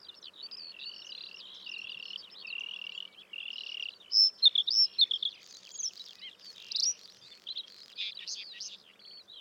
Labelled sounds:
Eurasian Skylark (Alauda arvensis)
- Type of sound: song
- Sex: male
- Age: adult
- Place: Arrondissement de Tournai-Mouscron (near Brunehaut), Hainaut, Wallonia, Belgium
- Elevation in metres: 60
- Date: 2022-04-14 11:05